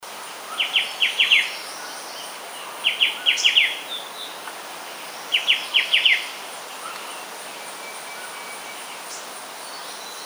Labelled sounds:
Dalat Shrike-babbler (Pteruthius annamensis)
- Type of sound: song
- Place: east of Ho Tuyen Lam Lake, Dalat Plateau, Lam Ha District, Lâm Đồng, Vietnam
- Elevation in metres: 1500
- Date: 2014-03-08 08:28